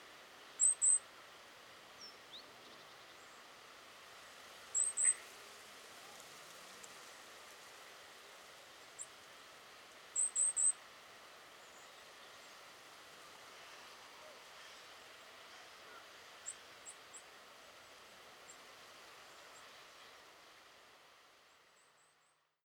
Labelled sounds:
Goldcrest (Regulus regulus)
- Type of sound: call